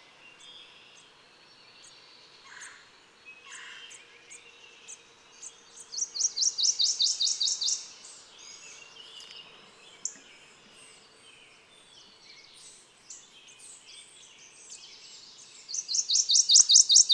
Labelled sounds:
Prothonotary Warbler (Protonotaria citrea)